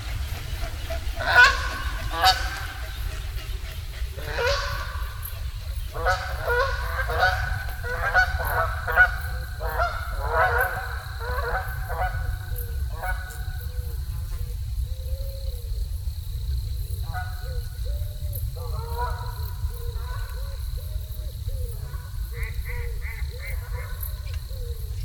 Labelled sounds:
Canada Goose (Branta canadensis)
- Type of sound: flight call
- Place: Crouy sur Cosson, France
- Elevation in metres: 50
- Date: 2012-08-16 21:00